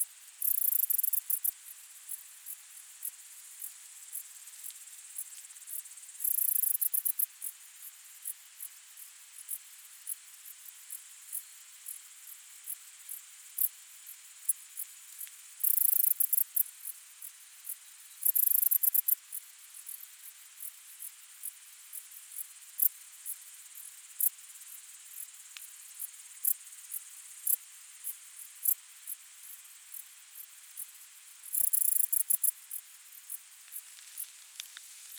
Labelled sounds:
Dark Bush-cricket (Pholidoptera griseoaptera)
- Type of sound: rivalry song